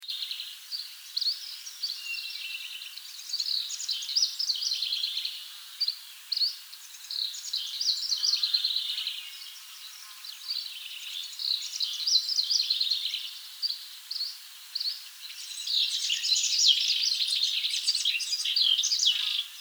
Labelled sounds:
American Dusky Flycatcher (Empidonax oberholseri)
- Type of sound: song
- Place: Blue Lookout Road, White Mountains, Greenlee County, Arizona, United States
- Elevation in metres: 2800
- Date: 2020-05-28 06:22